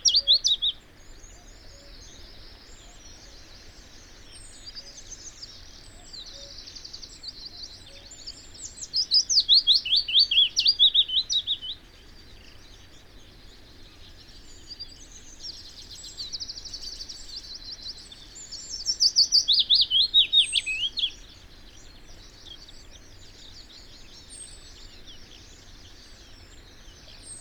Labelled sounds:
Willow Warbler (Phylloscopus trochilus)
- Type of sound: song